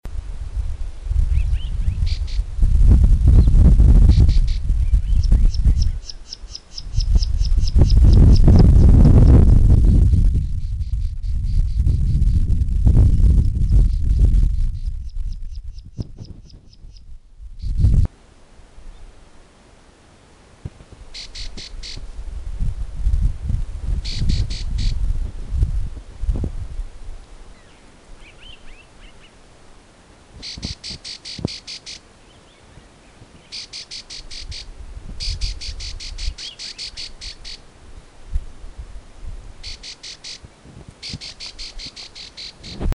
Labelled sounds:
Karoo Prinia (Prinia maculosa)
- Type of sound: alarm call, call
- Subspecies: exultans
- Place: Noord Brabant, Golden Gate Highlands NP, Free State, South Africa
- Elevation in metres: 2000
- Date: 2009-10-22 15:00
- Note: Birds calling from shrubs near stream, male giving "kirr-kirr" alarm calls